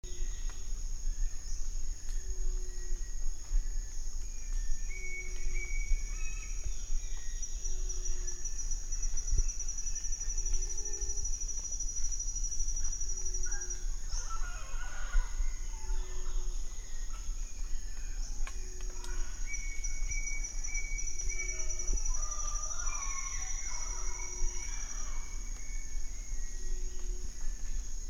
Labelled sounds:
Ringed Woodpecker (Celeus torquatus)
- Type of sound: song
- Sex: male
- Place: Porto Velho, Rondônia, Brazil
- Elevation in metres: 110
- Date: 2011-02-16 08:00